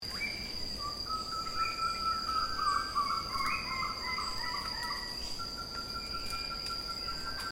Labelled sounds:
Red-billed Dwarf Hornbill (Lophoceros camurus)
- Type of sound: song
- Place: Mbam et Djerem National Park, WCS research station for Chimpanzee studies, main camp, Cameroon
- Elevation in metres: 750
- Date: 2019-03-04 18:00
- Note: Same male as XC467994 but two minutes later